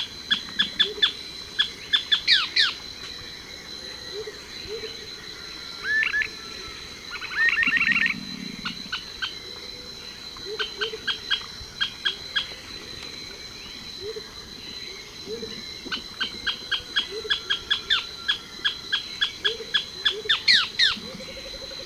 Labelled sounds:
Grey-capped Flycatcher (Myiozetetes granadensis)
- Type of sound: dawn song